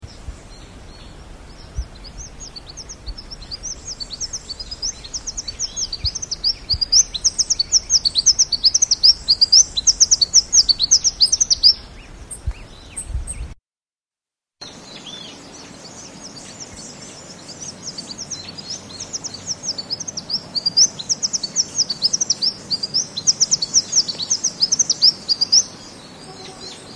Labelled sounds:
Spectacled Whitestart (Myioborus melanocephalus)
- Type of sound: song
- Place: Corani high, Cochabamba, Bolivia
- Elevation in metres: 2600
- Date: 1992-08-27
- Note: Early morning